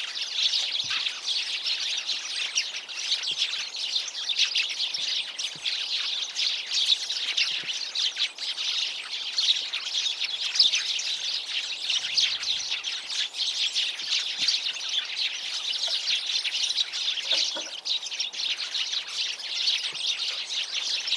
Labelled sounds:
Eurasian Tree Sparrow (Passer montanus)
- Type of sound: call